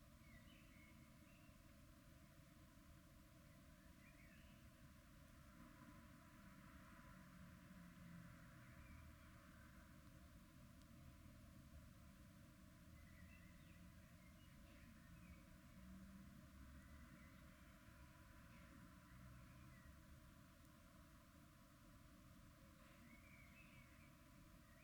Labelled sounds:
Common Blackbird (Turdus merula)
- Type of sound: dawn song